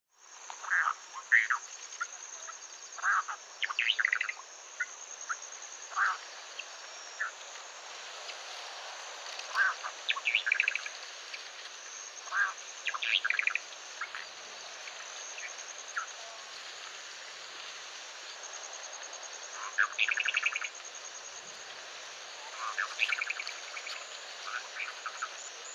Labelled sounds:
Greater Swamp Warbler (Acrocephalus rufescens)
- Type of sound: song
- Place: Chabilikila area, Luapula province, Zambia
- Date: 2016-09-17 16:00